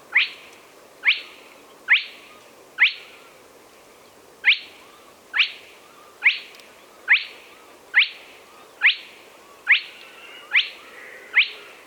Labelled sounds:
Spotted Crake (Porzana porzana)
- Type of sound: song